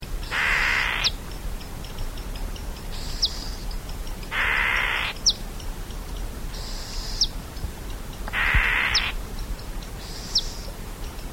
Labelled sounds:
Rufous-capped Antshrike (Thamnophilus ruficapillus)
- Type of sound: alarm call
- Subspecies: cochabambae
- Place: Honduras, Tariquia, Tarija, Bolivia
- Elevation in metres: 2450
- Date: 1992-10-01 7:30